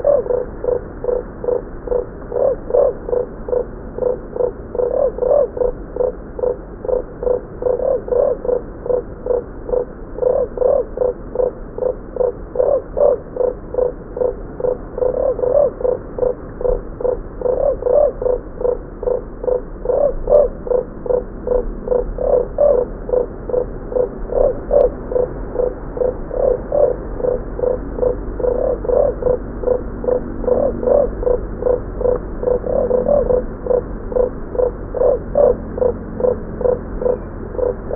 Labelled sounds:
Tanimbar Boobook (Ninox forbesi)
- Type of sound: song